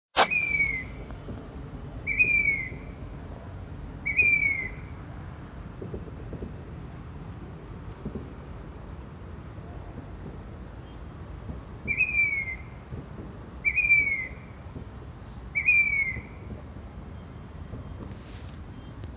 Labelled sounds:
Grey-bellied Cuckoo (Cacomantis passerinus)
- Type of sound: call
- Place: Hyderabad, Hyderabad, Telangana, India
- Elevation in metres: 550
- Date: 2018-06-01 23:30
- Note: Grey-bellied cuckoo is a migrant visitor to our campus and can be heard all through the day and at night